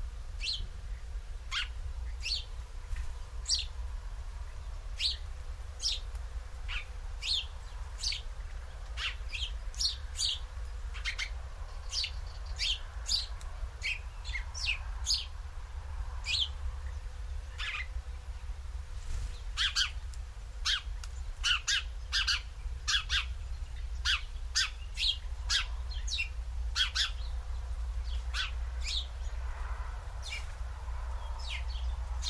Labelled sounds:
House Sparrow (Passer domesticus)
- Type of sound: song